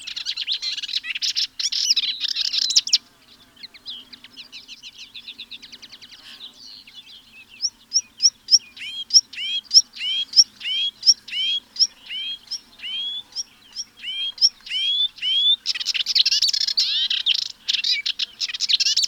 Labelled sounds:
Melodious Warbler (Hippolais polyglotta)
- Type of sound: song